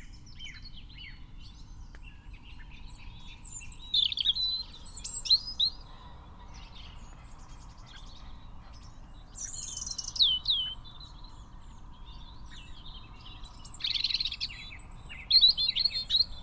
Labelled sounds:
European Robin (Erithacus rubecula)
- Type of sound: song